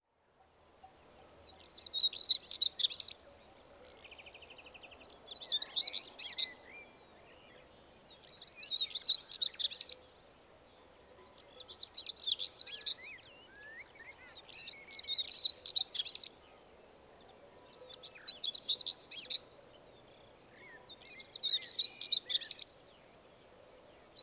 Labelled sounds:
European Stonechat (Saxicola rubicola)
- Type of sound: song
- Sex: male
- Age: adult
- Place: Los Arribes (near Barruecopardo), Salamanca, Castile and León, Spain
- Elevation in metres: 600
- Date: 2023-03-28 07:30